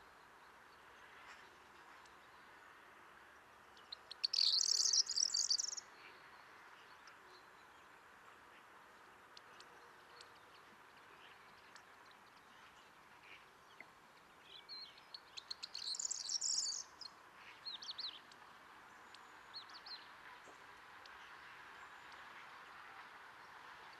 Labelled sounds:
Corn Bunting (Emberiza calandra)